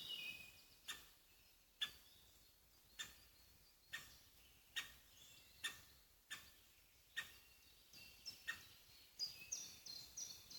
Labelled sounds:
White-backed Woodpecker (Dendrocopos leucotos)
- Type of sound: call